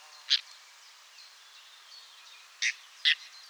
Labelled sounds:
Whiskered Tern (Chlidonias hybrida)
- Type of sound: call
- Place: Mézières-en-Brenne, Indre, Centre-Val de Loire, France
- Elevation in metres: 100
- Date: 2021-06-13 13:38